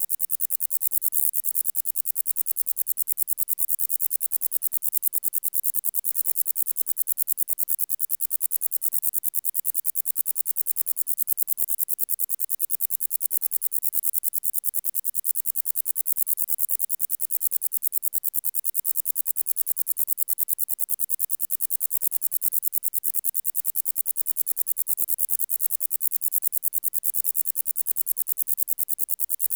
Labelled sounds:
Croatian Meadow Bush-cricket (Bicolorana kraussi)
- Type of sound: calling song